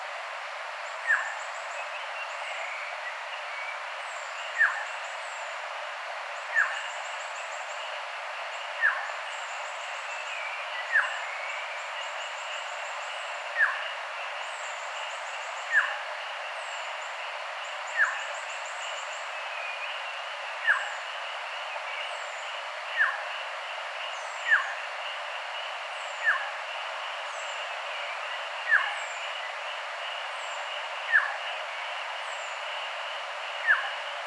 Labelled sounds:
Mountain Oriole (Oriolus percivali)
- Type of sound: song
- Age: adult
- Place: Mount Kenya Forest (near Kimunye), Mount Kenya Forest, Kirinyaga County, Kenya
- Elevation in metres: 1900
- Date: 2022-04-16 07:00
- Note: song of an adult, noisy mountain stream in the background